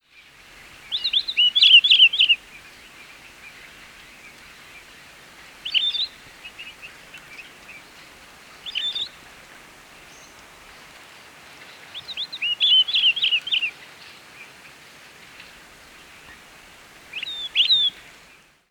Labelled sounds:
Pine Grosbeak (Pinicola enucleator)
- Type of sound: call
- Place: Källslätten, Falun, Dalarna, Sweden
- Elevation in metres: 300
- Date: 2019-11-09 13:00